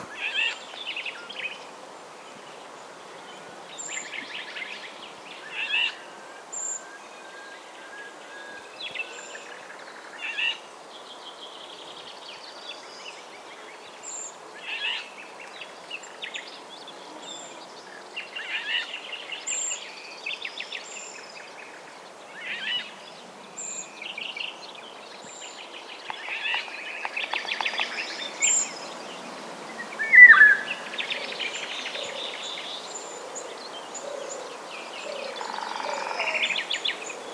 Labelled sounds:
Eurasian Golden Oriole (Oriolus oriolus)
- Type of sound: call, song
- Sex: male
- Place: Boujan-sur-Libron, Hérault, Occitanie, France
- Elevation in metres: 60
- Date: 2022-05-14 10:30